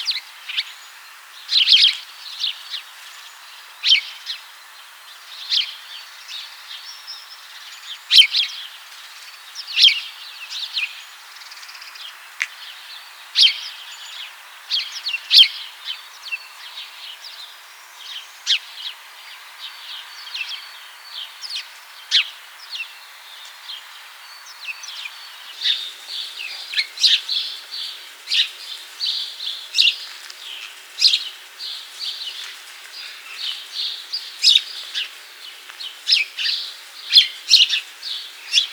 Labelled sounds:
House Sparrow (Passer domesticus)
- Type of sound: various calls
- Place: Lachaussée, Meuse, Grand Est, France
- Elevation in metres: 220
- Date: 2017-02-18 09:30